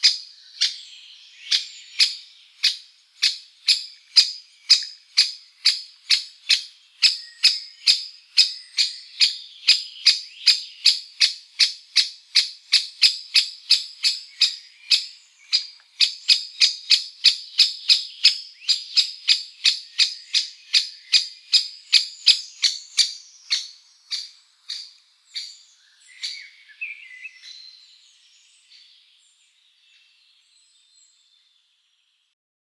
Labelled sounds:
Great Spotted Woodpecker (Dendrocopos major)